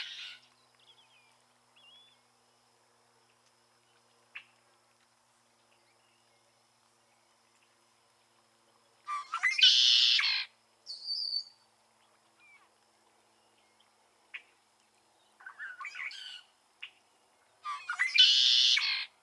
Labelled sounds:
Red-winged Blackbird (Agelaius phoeniceus)